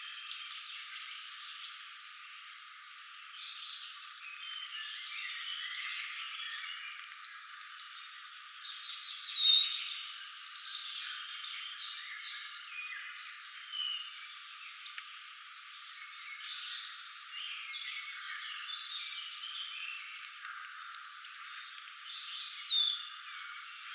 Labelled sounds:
Collared Flycatcher (Ficedula albicollis)
- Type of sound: song